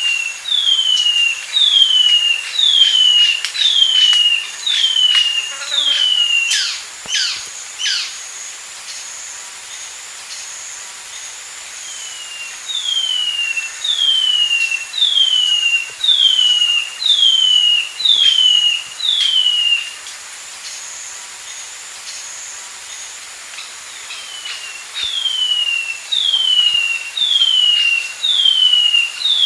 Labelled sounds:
Brown-headed Greenlet (Hylophilus brunneiceps)
- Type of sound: song